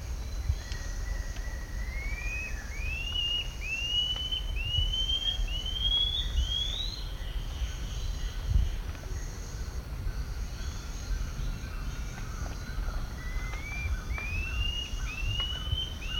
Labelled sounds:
Common Scale-backed Antbird (Willisornis poecilinotus)
- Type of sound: song